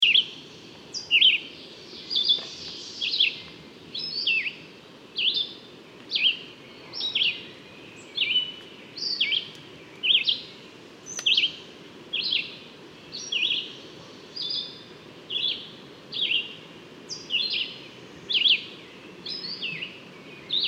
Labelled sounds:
Red-eyed Vireo (Vireo olivaceus)
- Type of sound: call, song
- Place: Caroline (near Brooktondale), Tompkins County, New York, United States
- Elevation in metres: 550
- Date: 2019-06-11 6:12
- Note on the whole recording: Bird seen and followed for a while